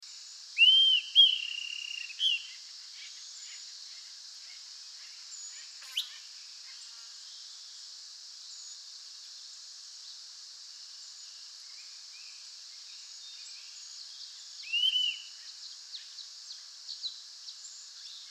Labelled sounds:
Dusky-capped Flycatcher (Myiarchus tuberculifer)
- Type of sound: call
- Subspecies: olivascens
- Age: adult
- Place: Southwestern Research Station (SWRS), Cave Creek Canyon, Chiricahua Mountains, Cochise County, Arizona, United States
- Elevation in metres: 1600
- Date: 2022-06-12 06:58
- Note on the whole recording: single bird on two perches, semi-exposed and interior in a juniper and a maple, about 15 m up; considerable variety of calls